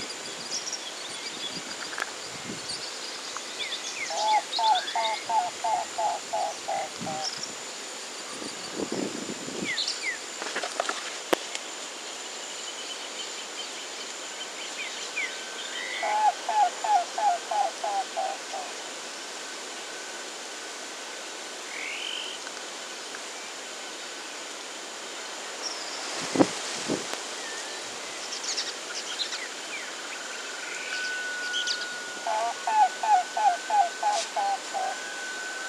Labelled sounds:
Dark-billed Cuckoo (Coccyzus melacoryphus)
- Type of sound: song